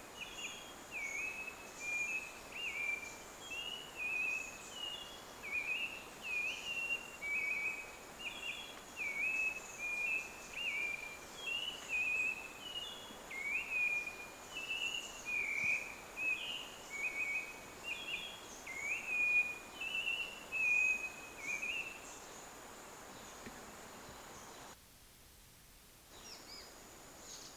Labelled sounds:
Pale-vented Thrush (Turdus obsoletus)
- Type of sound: song